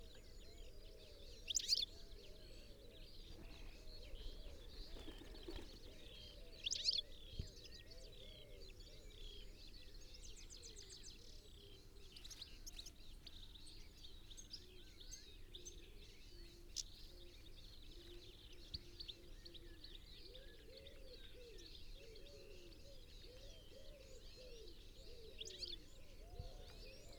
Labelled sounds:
European Goldfinch (Carduelis carduelis)
- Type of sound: call, flight call
- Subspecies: carduelis
- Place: Ryedale District (near Helperthorpe), North Yorkshire, England, United Kingdom
- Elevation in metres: 80
- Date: 2020-07-01 06:47